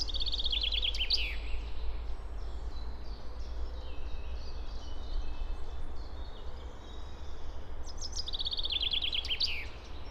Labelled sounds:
Common Chaffinch (Fringilla coelebs)